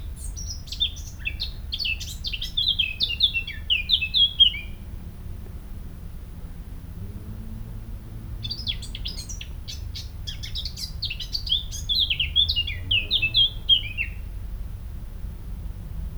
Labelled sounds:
Eurasian Blackcap (Sylvia atricapilla)
- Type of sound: song
- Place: Nago-torbole, Trentino, Trentino-Alto Adige, Italy
- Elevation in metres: 190
- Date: 2020-06-13 10:40